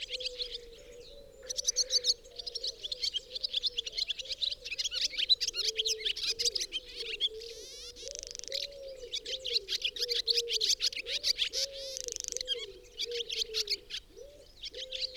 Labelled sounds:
Barn Swallow (Hirundo rustica)